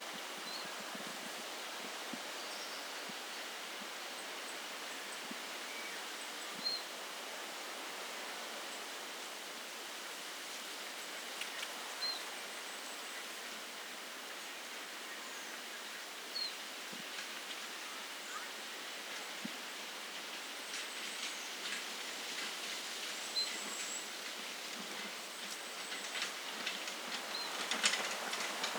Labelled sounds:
Common Chiffchaff (Phylloscopus collybita)
- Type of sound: call
- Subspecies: tristis
- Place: Schiermonnikoog, Schiermonnikoog, Friesland, Netherlands
- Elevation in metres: 0
- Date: 2013-10-25 16:43